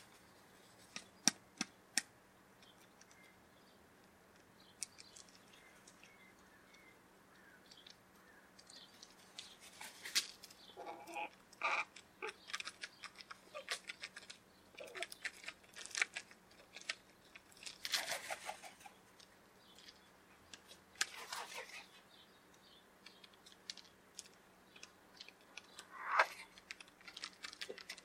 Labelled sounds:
Hooded Crow (Corvus cornix)